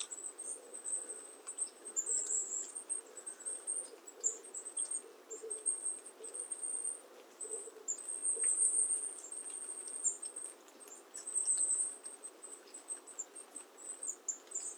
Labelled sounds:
Common Firecrest (Regulus ignicapilla)